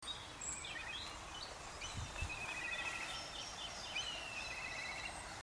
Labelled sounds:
Black Kite (Milvus migrans)
- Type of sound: flight call
- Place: Margem do Rio Minho, Vila Nova de Cerveira, Viana do Castelo, Portugal
- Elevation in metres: 0
- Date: 2019-04-13 13:23